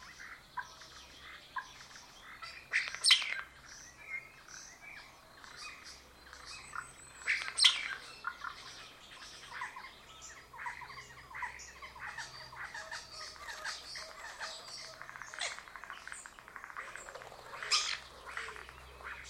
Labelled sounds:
Common Starling (Sturnus vulgaris)
- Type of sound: song